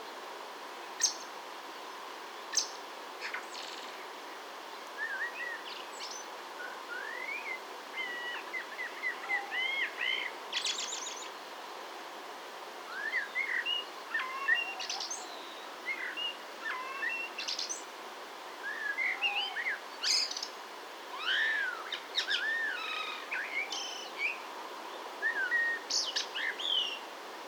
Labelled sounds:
Common Blackbird (Turdus merula)
- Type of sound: song